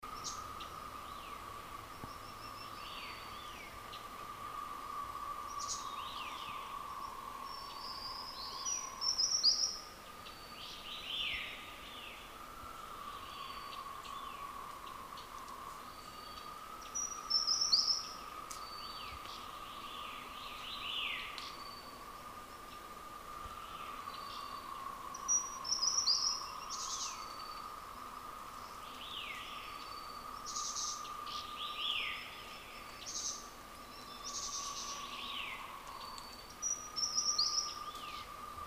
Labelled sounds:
Taiwan Cupwing (Pnoepyga formosana)
- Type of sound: song
- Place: Blue Gate Trail, Taiwan
- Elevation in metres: 2000
- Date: 2009-04-28 09:00
- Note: Now usually treated as a separate species: Taiwan Wren-Babbler